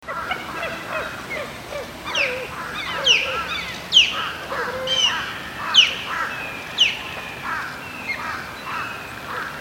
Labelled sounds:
Western Osprey (Pandion haliaetus)
- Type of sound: call
- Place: Circle B Bar Reserve, Lakeland, Polk County, Florida, United States
- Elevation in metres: 30
- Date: 2019-01-14 13:00